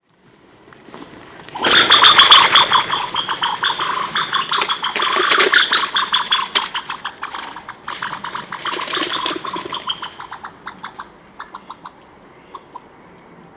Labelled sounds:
Reeves's Pheasant (Syrmaticus reevesii)
- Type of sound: flight call, flushed bird in the night
- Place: Auffargis, Yvelines, Île-de-France, France
- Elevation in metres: 180
- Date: 2017-09-17 21:00